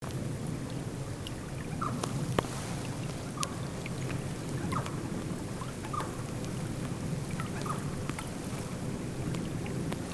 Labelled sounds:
Eurasian Jay (Garrulus glandarius)
- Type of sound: song
- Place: Urzhumka, Zvenigovsky District, Mari El Republic, Russian Federation
- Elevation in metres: 60
- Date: 2014-03-30 09:00